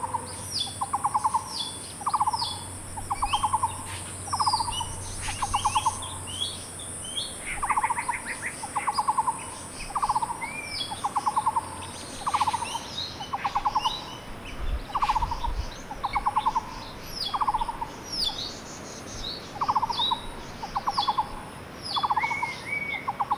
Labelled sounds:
Bronzed Drongo (Dicrurus aeneus)
- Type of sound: call